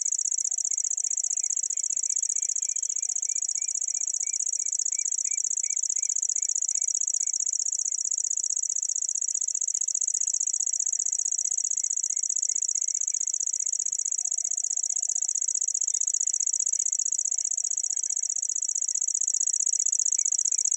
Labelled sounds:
Lanceolated Warbler (Locustella lanceolata)
- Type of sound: song